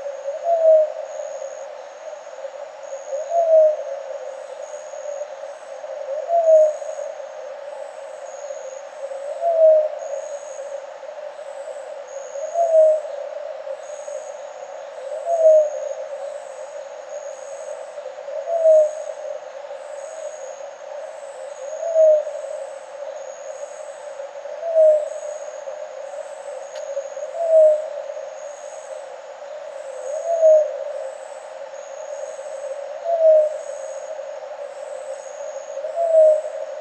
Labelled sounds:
Purplish-backed Quail-Dove (Zentrygon lawrencii)
- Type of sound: song